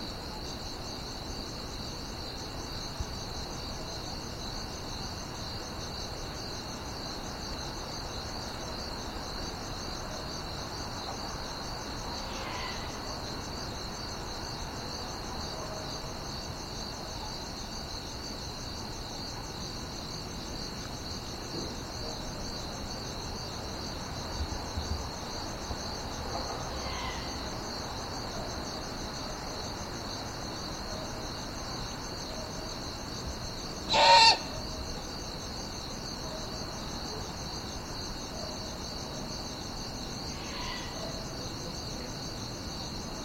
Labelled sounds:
Great Horned Owl (Bubo virginianus)
- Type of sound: begging call